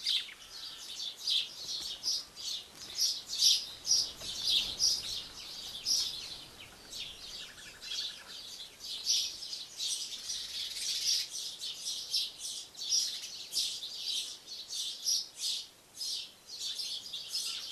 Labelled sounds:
House Sparrow (Passer domesticus)